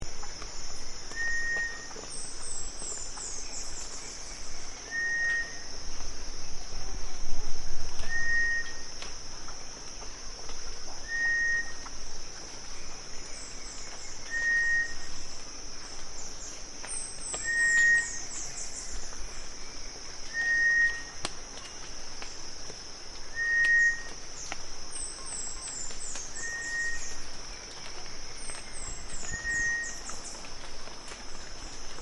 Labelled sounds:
Bartlett's Tinamou (Crypturellus bartletti)
- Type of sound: song
- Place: Manu Learning Center, Madre de Dios, Peru
- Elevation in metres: 500
- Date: 2011-06-17 07:02
- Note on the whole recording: extended cut of nearly full song sequence, with slightly-increasing pitch over duration of recording. habitat is advanced secondary forest